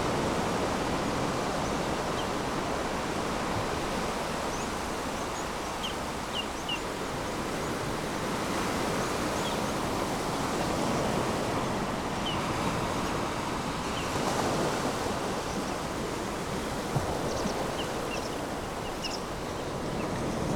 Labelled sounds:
Ruddy Turnstone (Arenaria interpres)
- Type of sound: call